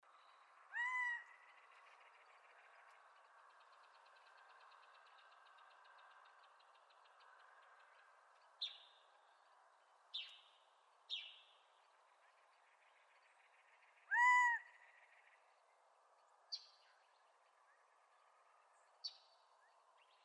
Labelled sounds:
Gambel's Quail (Callipepla gambelii)
- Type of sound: call
- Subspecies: gambelii
- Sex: male
- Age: adult
- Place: Twin Peaks Campground, Organ Pipe Cactus N.M., Pima County, Arizona, United States
- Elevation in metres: 500
- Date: 2019-02-28 06:41
- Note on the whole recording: advertising calls given before sunrise